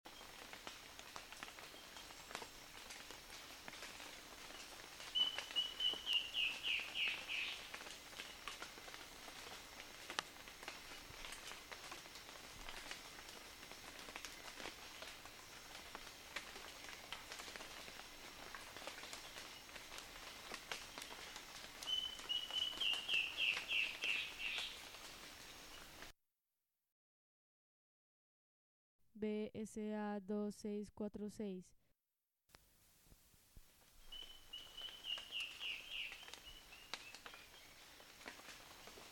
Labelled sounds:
Imeri Warbling Antbird (Hypocnemis flavescens)
- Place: PNN Chiribiquete, río Mesay Puerto abeja, Colombia
- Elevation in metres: 350
- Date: 1999-01-06